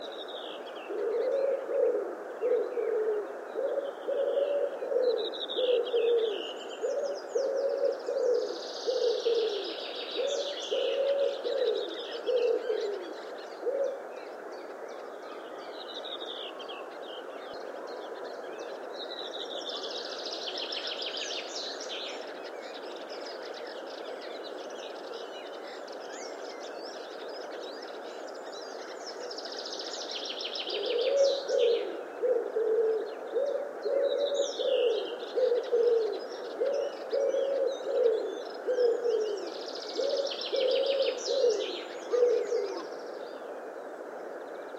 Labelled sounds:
Common Wood Pigeon (Columba palumbus)
- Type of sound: song
- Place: Hansmyra, Straumsbukta, Norway
- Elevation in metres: 90
- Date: 2016-04-26 03:00
- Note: Zoom H6 Røde VideoMicro Overnight recording